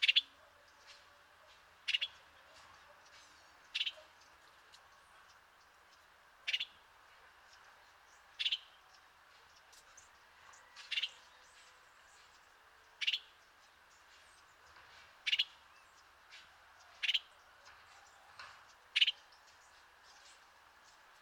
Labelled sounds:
Western Tanager (Piranga ludoviciana)
- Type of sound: call